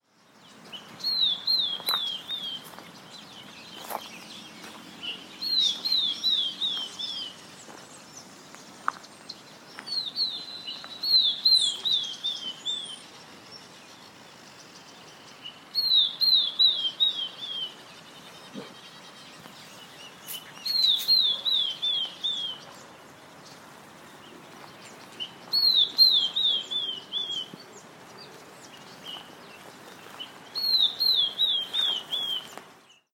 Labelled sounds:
Brown-backed Scrub Robin (Cercotrichas hartlaubi)
- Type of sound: call
- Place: Kabete Dam/Githaru River, Nairobi, Kenya
- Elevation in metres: 1800
- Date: 2017-10-11 07:00